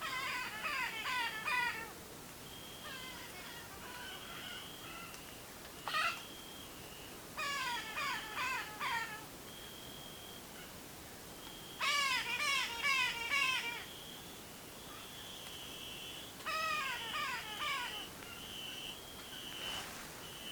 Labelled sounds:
White-capped Parrot (Pionus seniloides)
- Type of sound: song